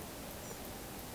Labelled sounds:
Spotted Flycatcher (Muscicapa striata)
- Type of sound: flight call, nocturnal flight call
- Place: Chavenay, Yvelines, Île-de-France, France
- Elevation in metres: 80
- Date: 2020-05-05 02:00